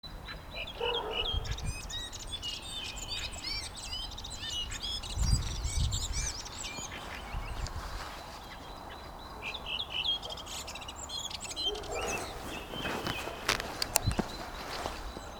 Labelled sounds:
Redwing (Turdus iliacus)
- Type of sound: song
- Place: Noyabrsk, Gorod Noyabr'sk, Yamalo-Nenetskiy, Russian Federation
- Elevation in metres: 100
- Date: 2018-06-03 11:30